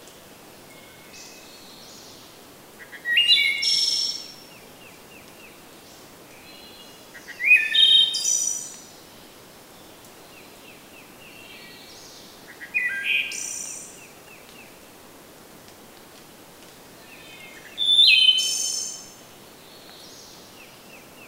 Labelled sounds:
Wood Thrush (Hylocichla mustelina)
- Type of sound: song